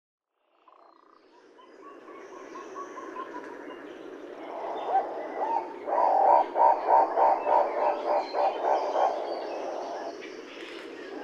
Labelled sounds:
Guinea Turaco (Tauraco persa)
- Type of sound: song
- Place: Abuko Nature Reserve, Gambia
- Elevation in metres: 10
- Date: 2018-06-19 10:45
- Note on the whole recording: Song and grunts